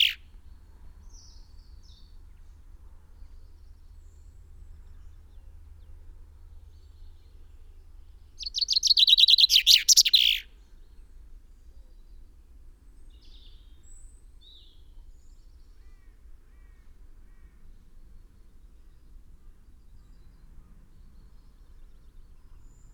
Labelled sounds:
Common Chaffinch (Fringilla coelebs)
- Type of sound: song